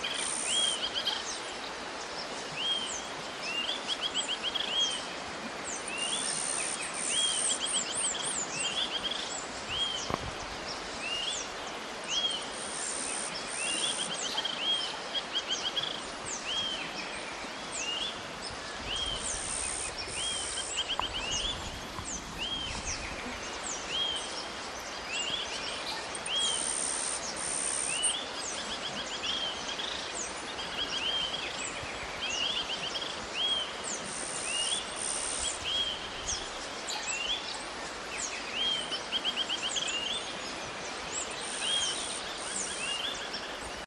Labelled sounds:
Yellow-browed Sparrow (Ammodramus aurifrons)
- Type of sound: song